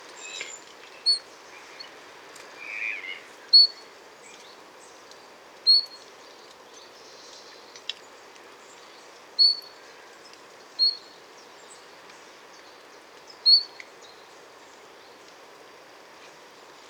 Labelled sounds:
Common Chiffchaff (Phylloscopus collybita)
- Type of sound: call
- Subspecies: tristis
- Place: Herblay, Val-d'Oise, Île-de-France, France
- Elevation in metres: 20
- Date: 2020-11-29 08:00